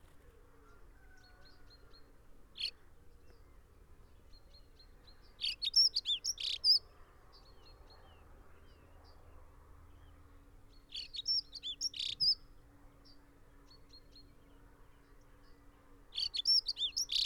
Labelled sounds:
Dunnock (Prunella modularis)
- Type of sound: song
- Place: Ryedale District (near Helperthorpe), North Yorkshire, England, United Kingdom
- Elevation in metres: 80
- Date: 2017-03-12 05:54